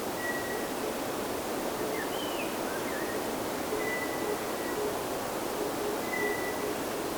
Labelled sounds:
Dark Batis (Batis crypta)
- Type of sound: call
- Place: Dibililo camp, Mafwemiro forest, Mpwapwa, Dodoma Region, Tanzania
- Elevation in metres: 1972
- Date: 2019-06-13 06:49